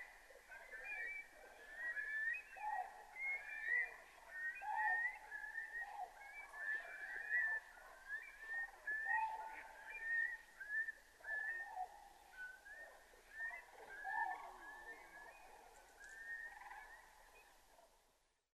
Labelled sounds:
Eurasian Curlew (Numenius arquata)
- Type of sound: call